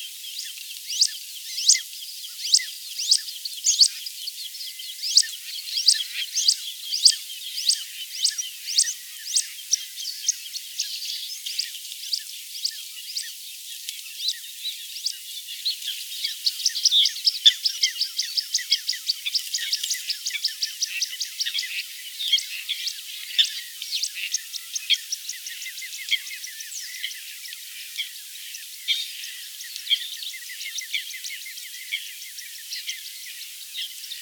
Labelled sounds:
Common Shelduck (Tadorna tadorna)
- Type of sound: flight call